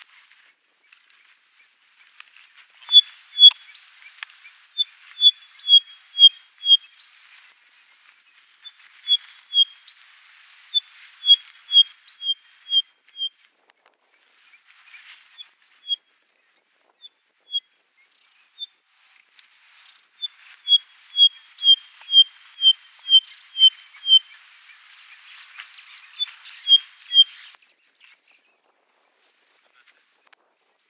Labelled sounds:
Grey-headed Batis (Batis orientalis)
- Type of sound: song
- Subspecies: orientalis
- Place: Afar Zone 3, Oromia, Ethiopia
- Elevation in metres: 950
- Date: 2019-10-25 15:00